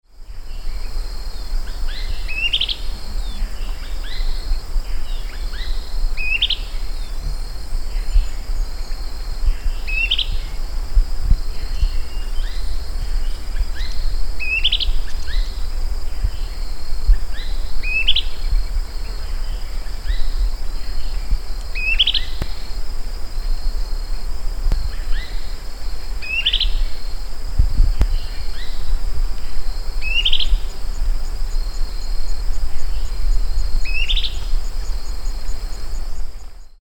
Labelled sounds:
Olive-chested Flycatcher (Myiophobus cryptoxanthus)
- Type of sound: Call?
- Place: El Afluente Area, San Martin, Peru
- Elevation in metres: 1600
- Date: 2008-12-12 10:30